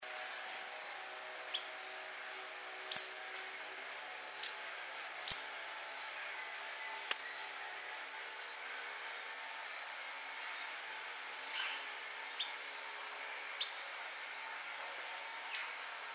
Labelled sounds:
Yellow-olive Flatbill (Tolmomyias sulphurescens)
- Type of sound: song
- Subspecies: insignis
- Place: Sacha Lodge, Sucumbios, Ecuador
- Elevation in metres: 240
- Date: 2015-02-21 08:00
- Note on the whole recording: Response to playback (of XC214581) of a bird (possibly the same as in XC214581) as it perched about 2-4m up in dense understory of moderately tall riveredge forest. These birds showed nearly no wing markings, a dark iris, and grayish crown with whitish supercilium, ruling out T. viridiceps, voice additionally ruled out any other expected Tolmomyias. A huge surprise to find this form in Ecuador!